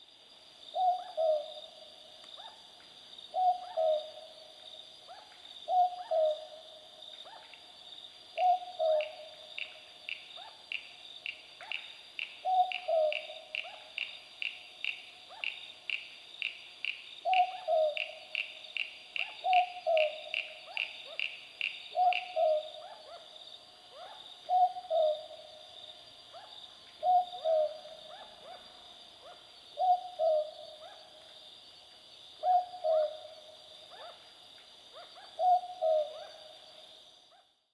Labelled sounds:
Australian Boobook (Ninox boobook)
- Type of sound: song
- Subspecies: boobook
- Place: Dharug National Park (near Gunderman), New South Wales, Australia
- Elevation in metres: 220
- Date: 2013-11-09 04:00